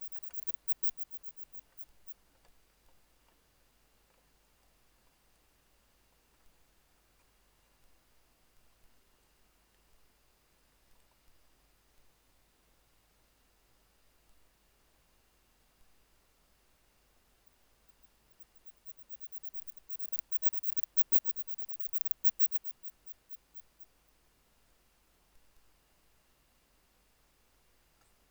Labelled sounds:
Odontura stenoxypha
- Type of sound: calling song